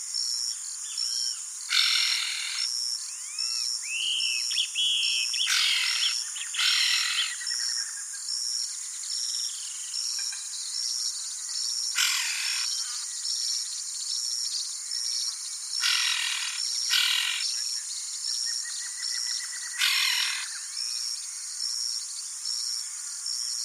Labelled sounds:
Black-capped Donacobius (Donacobius atricapilla)
- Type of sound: call
- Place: Reserva Ecológica de Guapi Açu (REGUA), RJ, Brazil
- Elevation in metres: 30
- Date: 2015-08-19 09:30